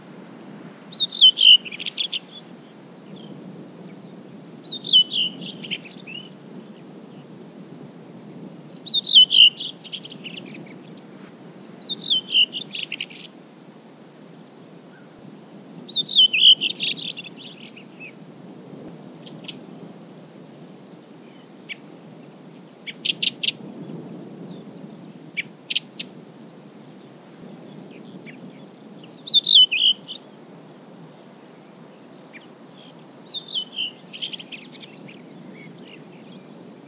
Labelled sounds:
Redwing (Turdus iliacus)
- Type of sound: song
- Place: Kuressaare Airport Guest House (near Kuressaare), Saaremaa Parish, Saare maakond, Estonia
- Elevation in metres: 5
- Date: 2020-04-20 16:13
- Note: First whistle notes can be heard far away